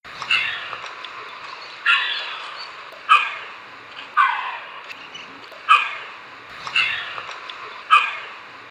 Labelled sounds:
Jabiru (Jabiru mycteria)
- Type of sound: call
- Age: adult
- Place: Reserva do Setor Sítio de Recreio Caraíbas-Goiânia, Goiás, Brazil
- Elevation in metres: 750
- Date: 2020-03-23 16:52
- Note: Ave já a alguns meses em uma piscicultura. Inicialmente parecia estar muito doente e os trabalhadores do local a alimentaram e hoje já está recuperada. Essa vocalização era emitida quando o jovem a alimentava